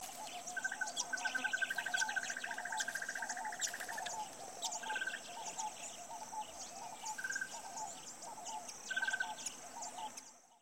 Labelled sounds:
Yellow-fronted Tinkerbird (Pogoniulus chrysoconus)
- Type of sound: song
- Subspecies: chrysoconus
- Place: Éco Ferme de Lokoli, Sinématiali, Ivory Coast
- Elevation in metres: 300
- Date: 2019-12-21 17:00